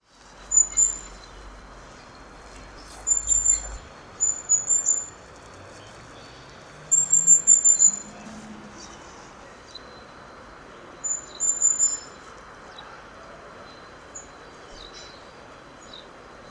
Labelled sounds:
Common Firecrest (Regulus ignicapilla)
- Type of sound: call
- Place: Avenida Artur Soares, São Vicente, Braga, Portugal
- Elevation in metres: 180
- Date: 2024-01-31 10:51